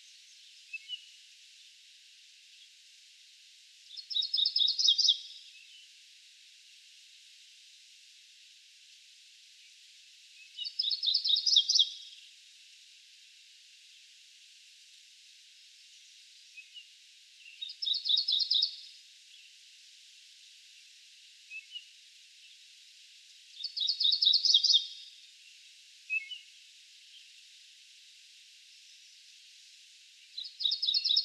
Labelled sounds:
MacGillivray's Warbler (Geothlypis tolmiei)
- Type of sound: song